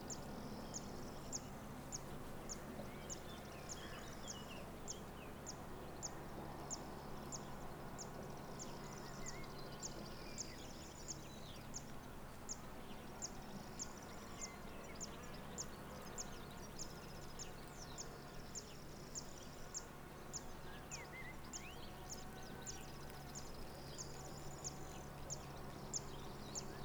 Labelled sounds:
Apulian Stone Grasshopper (Prionotropis appula)
- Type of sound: calling song